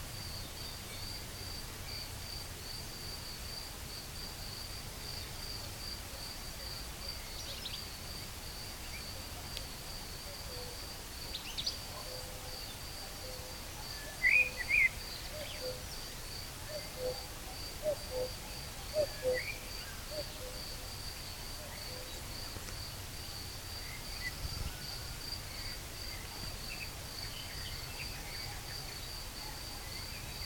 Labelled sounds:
Common Cuckoo (Cuculus canorus)
- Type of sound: song